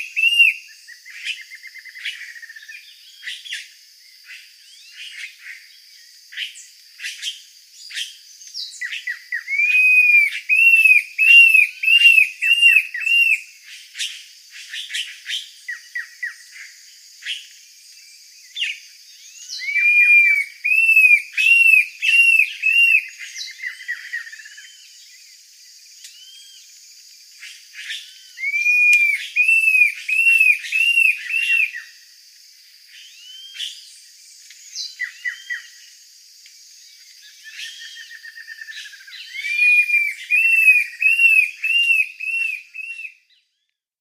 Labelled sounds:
Tufted Antshrike (Mackenziaena severa)
- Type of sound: song